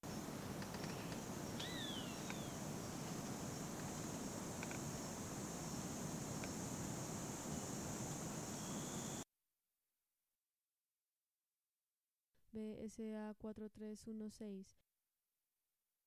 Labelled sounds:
Roadside Hawk (Rupornis magnirostris)
- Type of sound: song
- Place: Alto río Yurayaco, La Esmeralda, San José de la Fragua, Caquetá, Colombia
- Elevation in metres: 1000
- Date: 2000-09-01